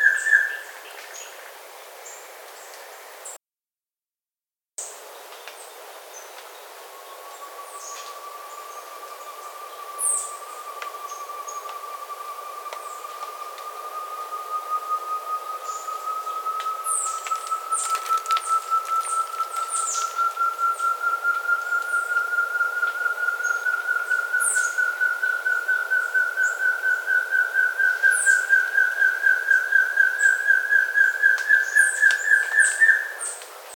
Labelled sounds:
Schwartz's Antthrush (Chamaeza turdina)
- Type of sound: song